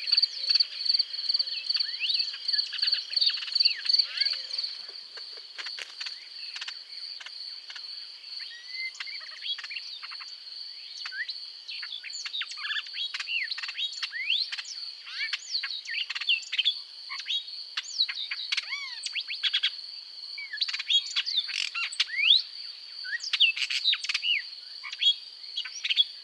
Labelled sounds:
Hooded Oriole (Icterus cucullatus)